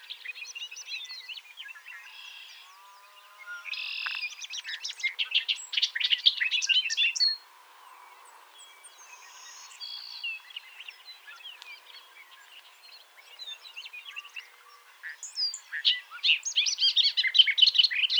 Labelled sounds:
Bobolink (Dolichonyx oryzivorus)
- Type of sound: song